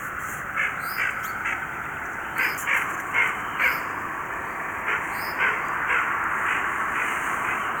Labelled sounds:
Tufted Duck (Aythya fuligula)
- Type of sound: flight call
- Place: Diebolsheim, Bas-Rhin, Alsace, France
- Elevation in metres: 160
- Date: 2012-05-23 19:00
- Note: A couple following the river at low height